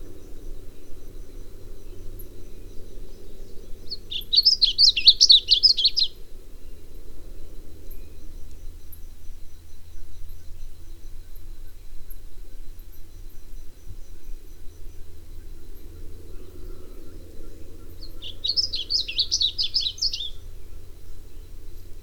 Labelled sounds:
Varied Bunting (Passerina versicolor)
- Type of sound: song